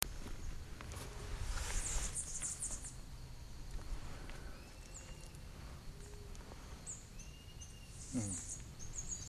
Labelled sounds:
Bananaquit (Coereba flaveola)
- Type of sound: song
- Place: Laguna de Pedro Palo, Cundinamarca, Colombia
- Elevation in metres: 1680
- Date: 2009-10-13 10:00